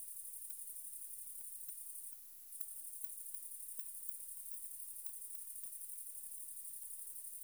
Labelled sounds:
Great Green Bush-cricket (Tettigonia viridissima)
- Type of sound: calling song
- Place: Plasmolen, Riethorsterweg, Netherlands
- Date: 2023-07-08